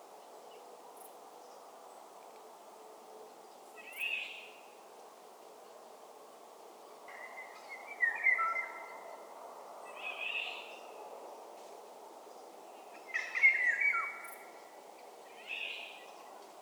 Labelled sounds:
Eurasian Golden Oriole (Oriolus oriolus)